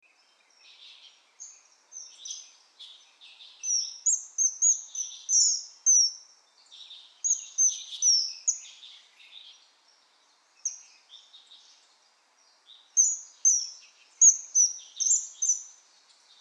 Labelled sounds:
Common Kingfisher (Alcedo atthis)
- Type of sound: call
- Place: Minhang Sports Park, Shanghai, China
- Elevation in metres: 10
- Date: 2021-02-18 07:23